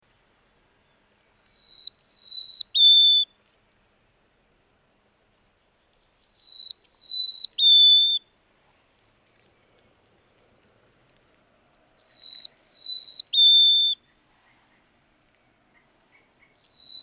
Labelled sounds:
Buff-breasted Mountain Tanager (Dubusia taeniata)
- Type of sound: song
- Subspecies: taeniata
- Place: Acanama, Loja, Ecuador
- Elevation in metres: 3000
- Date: 2013-02-02 09:30
- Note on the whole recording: song in response to playback from a bird perched near the top of a medium height roadside tree in temperate forest